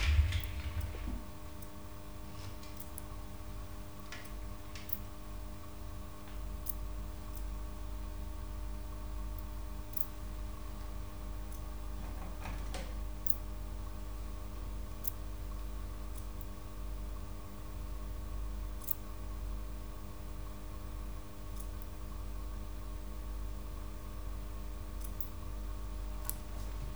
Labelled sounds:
Stictophaula armata
- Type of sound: calling song